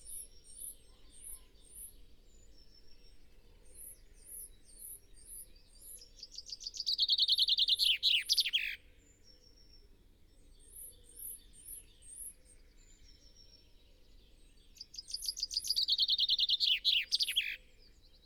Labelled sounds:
Eurasian Blue Tit (Cyanistes caeruleus)
- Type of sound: call